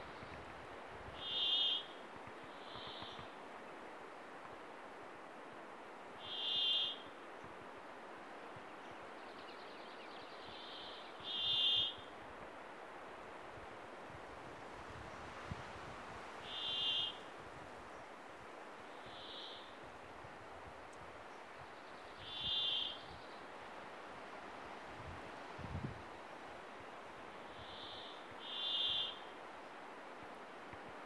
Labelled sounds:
Brambling (Fringilla montifringilla)
- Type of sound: call
- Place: Labitnangi, Priuralskiy rayon, Yamalo-Nenetskiy, Russian Federation
- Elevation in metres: 10
- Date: 2015-06-02 09:00